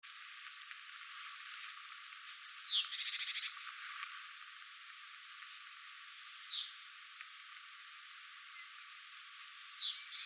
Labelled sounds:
Great Tit (Parus major)
- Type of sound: song
- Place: Urzhumka, Zvenigovsky District, Mari El Republic, Russian Federation
- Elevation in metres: 60
- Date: 2014-03-30 08:30